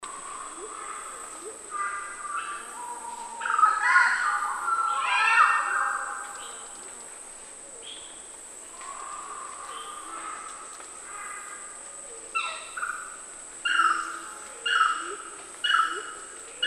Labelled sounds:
Orange-footed Scrubfowl (Megapodius reinwardt)
- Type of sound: song
- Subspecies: reinwardt
- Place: Kwatu Lodge (clearing location), Ketu River (Elevala River tributary), Western Province, Papua New Guinea
- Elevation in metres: 40
- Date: 2015-07-24 15:43
- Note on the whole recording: Same bird as XC268356